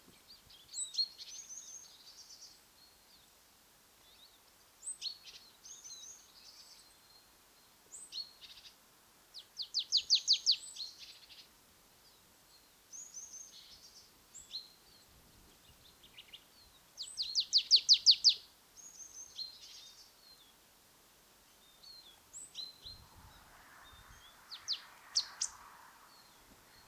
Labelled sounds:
Marsh Tit (Poecile palustris)
- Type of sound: song
- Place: Viborg, Viborg Municipality, Central Denmark Region, Denmark
- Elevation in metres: 40
- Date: 2020-03-07 14:00